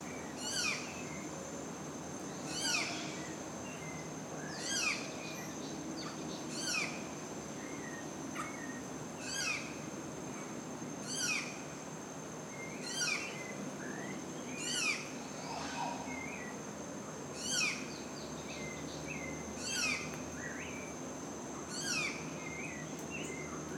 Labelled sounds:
Brown Jay (Psilorhinus morio)
- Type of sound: call
- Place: Turrialba, Turrialba, Provincia de Cartago, Costa Rica
- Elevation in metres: 650
- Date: 2018-02-28 15:00